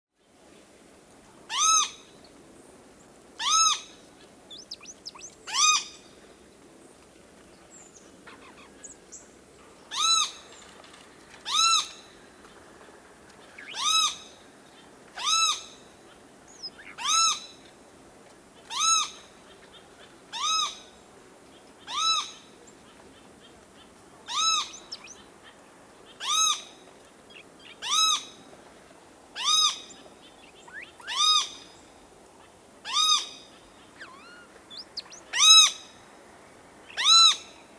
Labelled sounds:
Great Kiskadee (Pitangus sulphuratus)
- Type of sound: call
- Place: Salineno, Starr Co., TX, United States
- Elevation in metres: 60
- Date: 2016-12-22 14:30